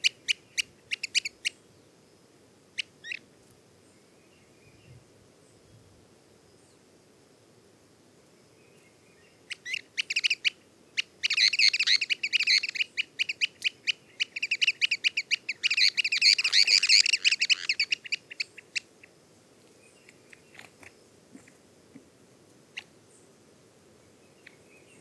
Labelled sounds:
Planalto Tyrannulet (Phyllomyias fasciatus)
- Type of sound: song